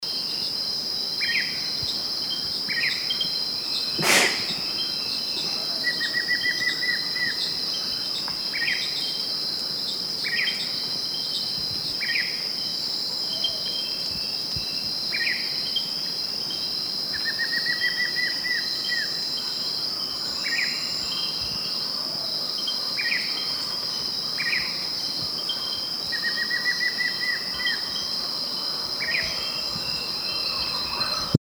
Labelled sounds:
Greyish Mourner (Rhytipterna simplex)
- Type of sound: song
- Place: Rio Caura south of Maripa, Bolivar, Venezuela
- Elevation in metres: 40
- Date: 2007-01-04 05:30
- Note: Dawn song. ID thanks to Dan Lane in the forum